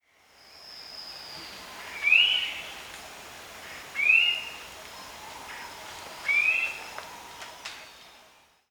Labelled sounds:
Olive Bulbul (Iole viridescens)
- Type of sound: call
- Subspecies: cinnamomeoventris
- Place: Tham Jia Substation, Khlong Saeng Wildlife Sanctuary, Suratthani Province, Thailand
- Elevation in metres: 140
- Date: 2016-03-31 08:30